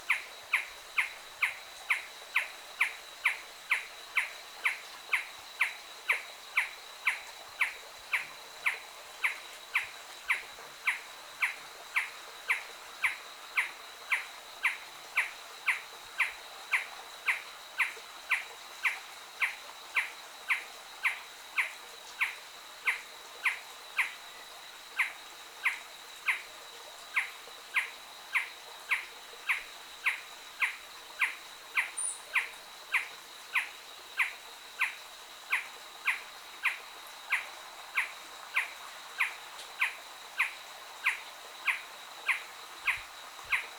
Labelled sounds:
Rufous-vented Tapaculo (Scytalopus femoralis)
- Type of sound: song
- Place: Ulcumano Ecolodge Area, Peru
- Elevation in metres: 2200
- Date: 2018-03-06 07:00